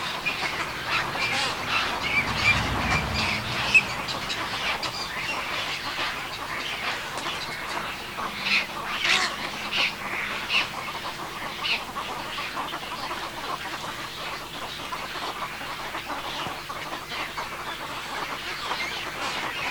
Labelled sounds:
Western Cattle Egret (Bubulcus ibis)
- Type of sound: call